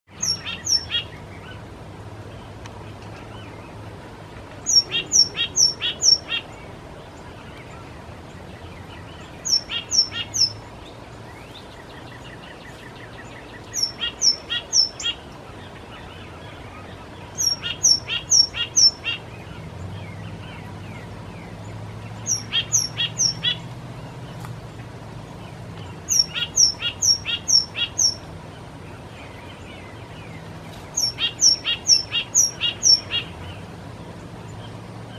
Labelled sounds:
Black-crested Titmouse (Baeolophus atricristatus)
- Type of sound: call
- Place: Frontera Audubon, Weslaco, Hidalgo County, Texas, United States
- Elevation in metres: 30
- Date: 2016-04-03 14:30